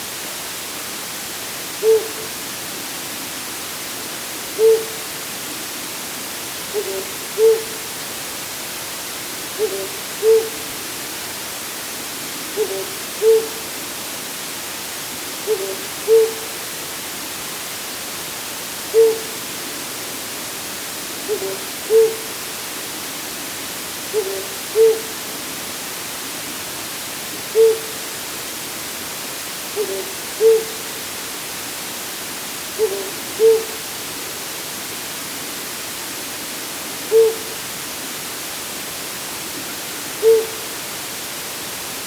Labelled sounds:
Flammulated Owl (Psiloscops flammeolus)
- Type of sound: song
- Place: Road 25S17, Greenhorn Mountains, Kern County, California, United States
- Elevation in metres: 2000
- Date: 2018-06-16 00:04
- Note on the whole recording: Male advertising calls recorded on a west-facing slope with incense cedar, black oak, white fir, Jeffrey pine, and sugar pine. Equipment: Sound Devices MixPre 3, Sennheiser ME62, and a Telinga 22 inch parabolic dish mounted on a tripod. Edits: trimmed and normalized to -3 dB. The limiter was turned on